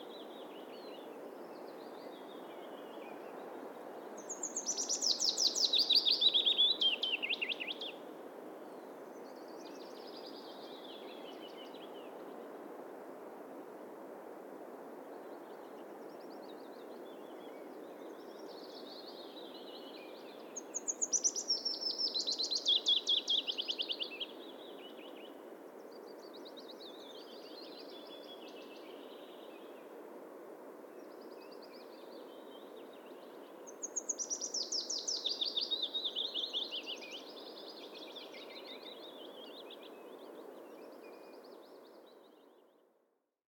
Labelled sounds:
Willow Warbler (Phylloscopus trochilus)
- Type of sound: song